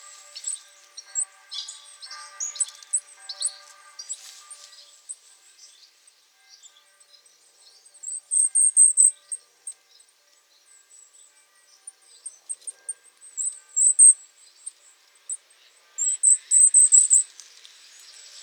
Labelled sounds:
Goldcrest (Regulus regulus)
- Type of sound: flight call
- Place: Herblay, Val-d'Oise, Île-de-France, France
- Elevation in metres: 20
- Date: 2019-11-24 08:30